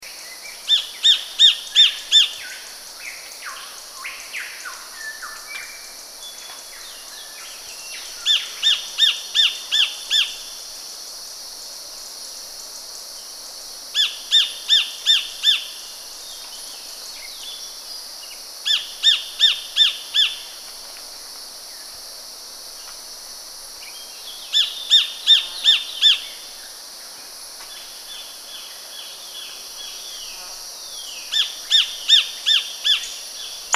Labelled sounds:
Sacred Kingfisher (Todiramphus sanctus)
- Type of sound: song
- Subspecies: sanctus
- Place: c2km SW of Tiratonga, Isabel Province, Solomon Islands
- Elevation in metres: 680
- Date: 2015-09-24 08:16
- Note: Seemed to exhibit territorial behaviour even though not supposed to breed in the Solomon Islands